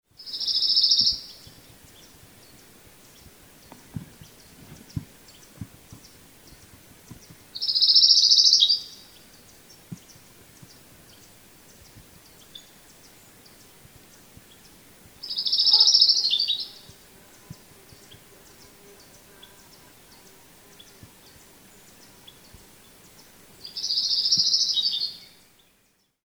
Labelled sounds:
Orange-crowned Warbler (Leiothlypis celata)
- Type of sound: call
- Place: El Saucillo, Tierra Blanca, Guanajuato, Mexico
- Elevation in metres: 3200
- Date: 2019-09-19 14:00